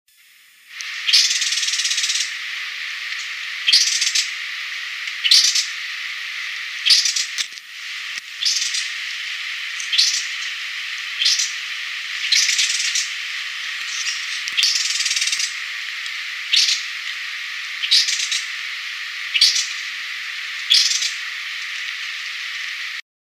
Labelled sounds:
Grey-breasted Wood Wren (Henicorhina leucophrys)
- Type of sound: song
- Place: Reserva Biológica Bosque de Paz, Cordillera Central, Alajuela, Costa Rica
- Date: 2008-11-16